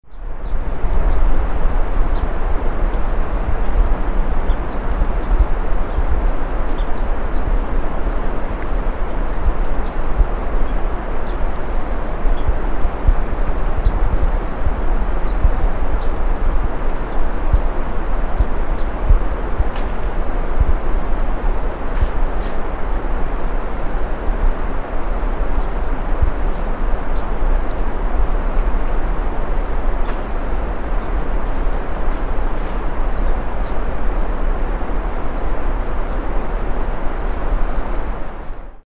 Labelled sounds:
Ochraceous-breasted Flycatcher (Nephelomyias ochraceiventris)
- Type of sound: call
- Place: Layamani area, Japumayo Valley, Cusco, Peru
- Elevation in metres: 3000
- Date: 2009-06-11 12:20
- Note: Quiet calls from at least 4 birds